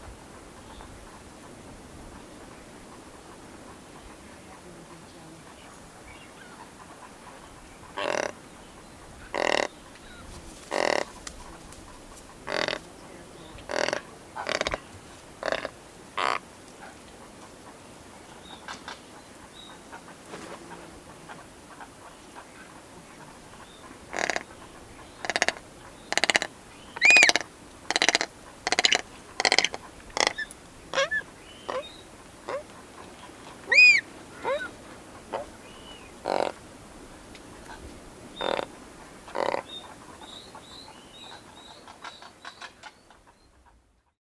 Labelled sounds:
Swallow-tailed Gull (Creagrus furcatus)
- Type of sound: song